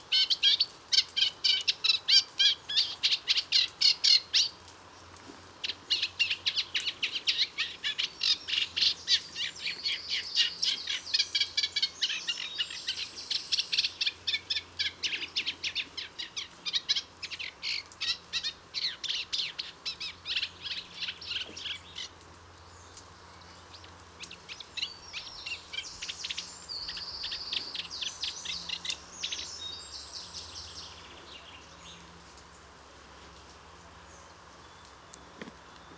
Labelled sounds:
Eurasian Reed Warbler (Acrocephalus scirpaceus)
- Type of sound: song